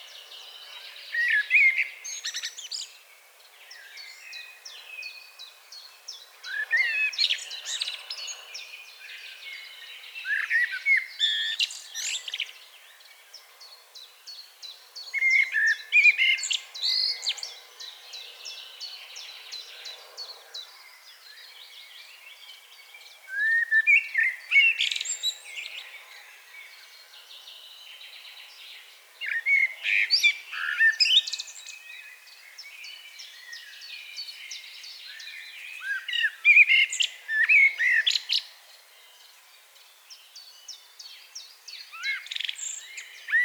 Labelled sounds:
Common Blackbird (Turdus merula)
- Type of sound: song